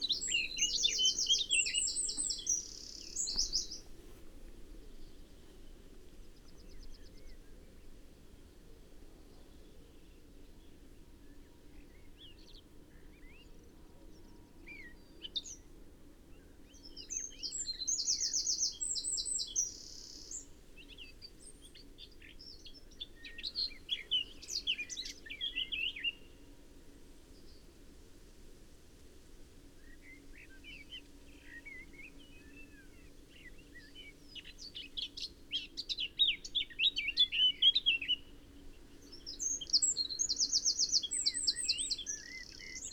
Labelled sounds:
Eurasian Blackcap (Sylvia atricapilla)
- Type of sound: song
- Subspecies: atricapilla
- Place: Ryedale District (near Helperthorpe), North Yorkshire, England, United Kingdom
- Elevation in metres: 80
- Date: 2018-07-10 05:09